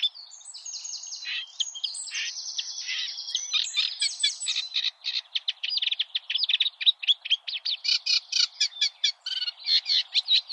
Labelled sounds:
Eurasian Reed Warbler (Acrocephalus scirpaceus)
- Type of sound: song